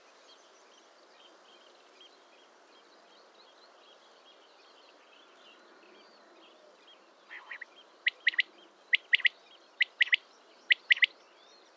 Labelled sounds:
Common Quail (Coturnix coturnix)
- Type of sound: song